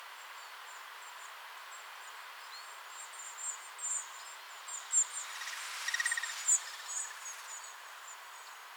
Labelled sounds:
Hawfinch (Coccothraustes coccothraustes)
- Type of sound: call
- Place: Baikal Ringing Station, Tankhoy, Irkutsk, Russian Federation
- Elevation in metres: 440
- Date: 2018-05-17 05:52
- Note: Volume increase and high pass using Audition. Flock on migration